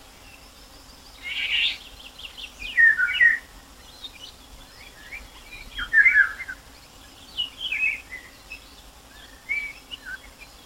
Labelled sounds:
Eurasian Golden Oriole (Oriolus oriolus)
- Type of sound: song